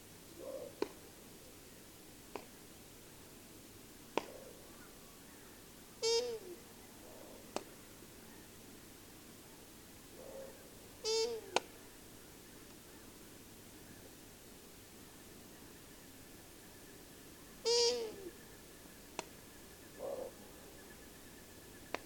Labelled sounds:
Long-eared Owl (Asio otus)